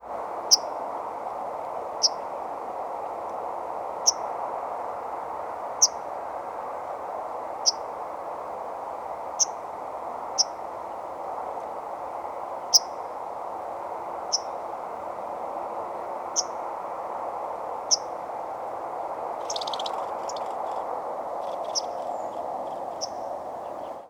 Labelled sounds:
Yellowhammer (Emberiza citrinella)
- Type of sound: call
- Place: Degernäs, Umeå, Västerbottens län, Sweden
- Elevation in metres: 10
- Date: 2017-10-15 13:00